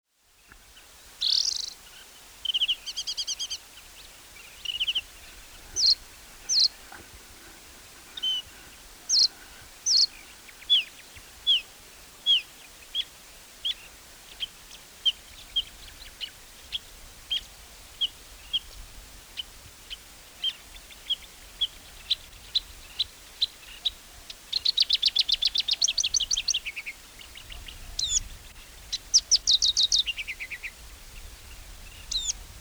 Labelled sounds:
Horsfield's Bush Lark (Mirafra javanica)
- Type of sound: song
- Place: Wat Prohut, Cambodia
- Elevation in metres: 100